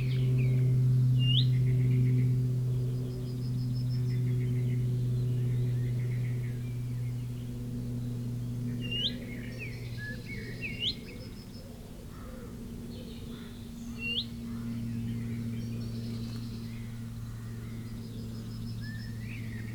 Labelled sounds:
Willow Warbler (Phylloscopus trochilus)
- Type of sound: call